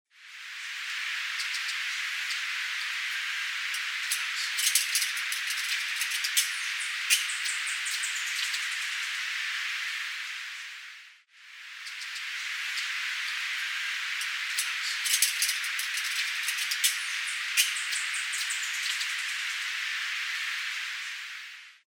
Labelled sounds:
Tourmaline Sunangel (Heliangelus exortis)
- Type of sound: call
- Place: Napo: Guango Lodge', Ecuador
- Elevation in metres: 2700